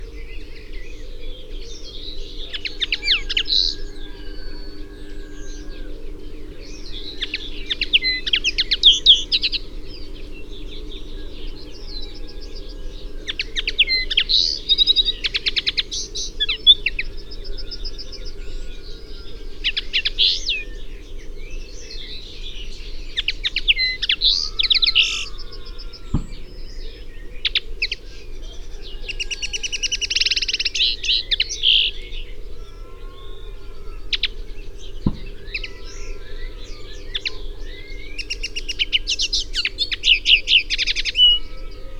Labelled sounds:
Common Linnet (Linaria cannabina)
- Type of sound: song
- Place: Ryedale District (near Helperthorpe), North Yorkshire, England, United Kingdom
- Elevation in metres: 80
- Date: 2009-05-16 05:14